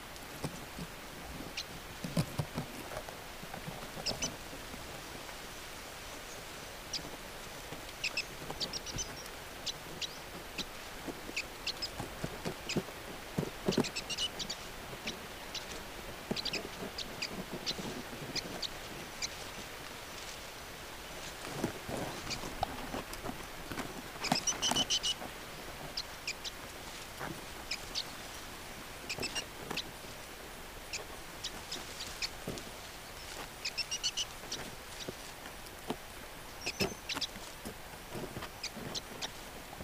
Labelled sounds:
Grey-breasted Prinia (Prinia hodgsonii)
- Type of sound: call